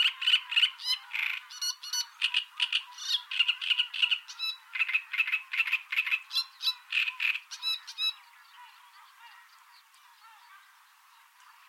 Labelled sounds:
Great Reed Warbler (Acrocephalus arundinaceus)
- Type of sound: song